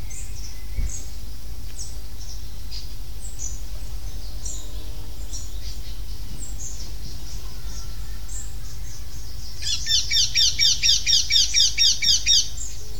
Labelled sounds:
Eurasian Wryneck (Jynx torquilla)
- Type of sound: song